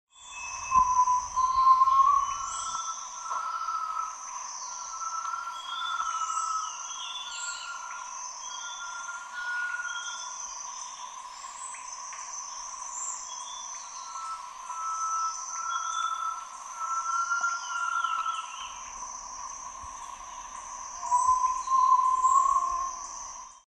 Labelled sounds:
Choco Tinamou (Crypturellus kerriae)
- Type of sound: song
- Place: Darien Cana, Panama
- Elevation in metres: 600
- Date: 1995-04-15 18:00
- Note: ID certainty 100%. (Archiv. tape 28 side B track 14 seq. B)